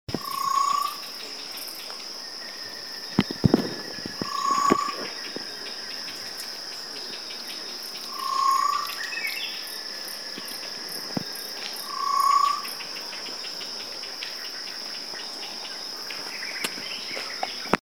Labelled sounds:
Lühder's Bushshrike (Laniarius luehderi)
- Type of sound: song
- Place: Kinkiizi, Kanungu, Western Region, Uganda
- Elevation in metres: 1500
- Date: 2015-07-16 18:03